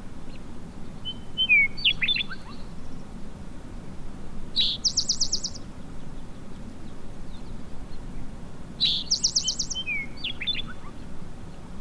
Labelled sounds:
Spotted Towhee (Pipilo maculatus)
- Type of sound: song